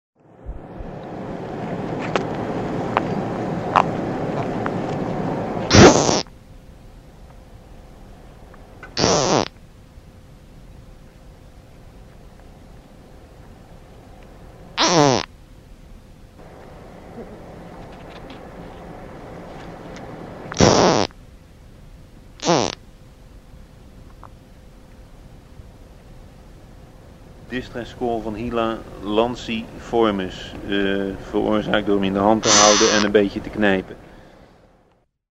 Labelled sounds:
Rocket Treefrog (Boana lanciformis)
- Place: Los Rios, Montalvo, Ecuador
- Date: 1983-04-21 21:45
- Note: Recorded while specimen was in the hand of the collector. ID by Hoogmoed: Hyla lanciformis